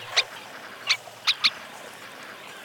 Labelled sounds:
Sanderling (Calidris alba)
- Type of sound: call
- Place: South Beach, Chatham, Barnstable County, Massachusetts, United States
- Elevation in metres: 0
- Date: 2010-08-07
- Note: Calls given by an adult flying by